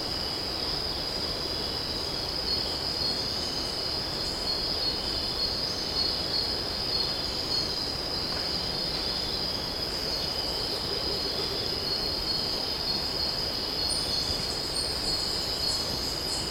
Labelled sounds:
Wattled Guan (Aburria aburri)
- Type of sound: song